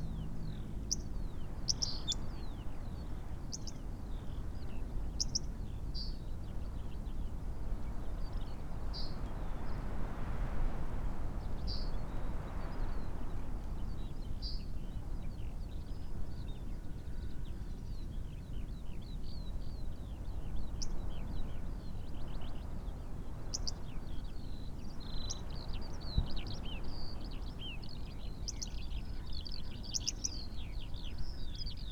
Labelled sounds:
Corn Bunting (Emberiza calandra)